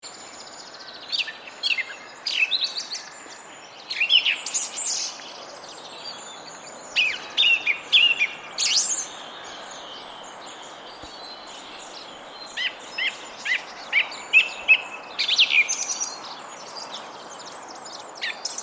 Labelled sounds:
Song Thrush (Turdus philomelos)
- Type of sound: song
- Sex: male
- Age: adult
- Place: Camiño Paraxo Bertamiráns, Ames, Galicia, Spain
- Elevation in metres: 30
- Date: 2022-01-16 09:00